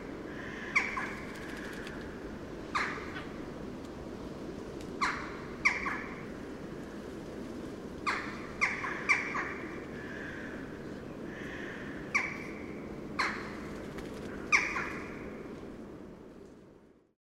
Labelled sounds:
Western Jackdaw (Coloeus monedula)
- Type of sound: call